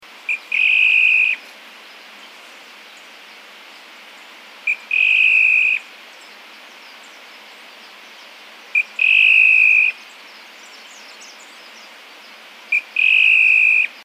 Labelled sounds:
Junin Antpitta (Grallaria obscura)
- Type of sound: song
- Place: Puente Carrizales area, Satipo Road, Junin, Peru
- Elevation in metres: 3300
- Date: 2009-11-25 07:20